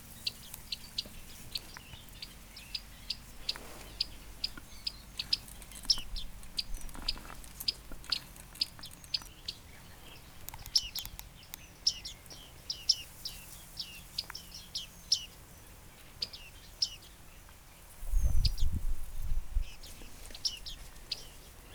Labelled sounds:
Bearded Reedling (Panurus biarmicus)
- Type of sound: call
- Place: Tonya Avangardnaya, Kamyzyaksky District, Astrakhan Oblast, Russian Federation
- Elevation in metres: -30
- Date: 2023-09-09 08:00